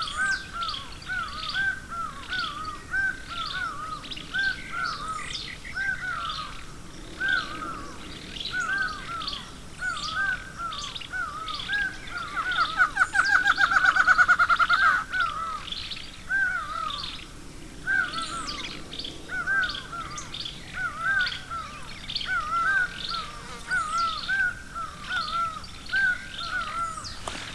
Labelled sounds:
Laughing Falcon (Herpetotheres cachinnans)